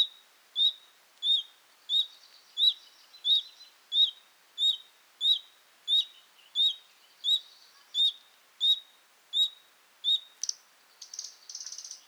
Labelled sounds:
Red-breasted Flycatcher (Ficedula parva)
- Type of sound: call